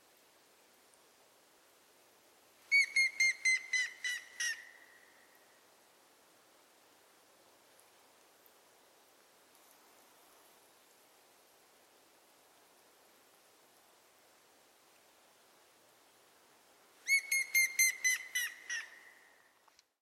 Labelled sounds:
Grey-headed Woodpecker (Picus canus)
- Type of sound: song